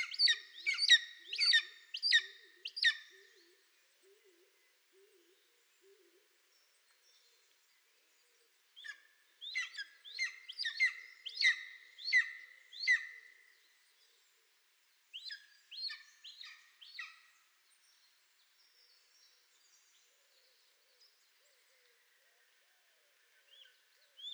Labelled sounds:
Golden Eagle (Aquila chrysaetos)
- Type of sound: begging call